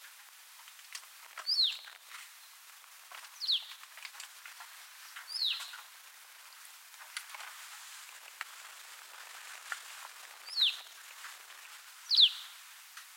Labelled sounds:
Long-billed Pipit (Anthus similis)
- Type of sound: song